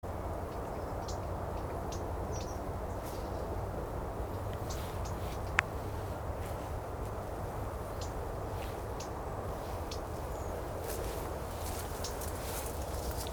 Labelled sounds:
Common Redstart (Phoenicurus phoenicurus)
- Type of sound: call
- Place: Cheboksary, gorod Cheboksary, Республика Чувашская - Чувашия, Russian Federation
- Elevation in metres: 190
- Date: 2013-09-26 08:30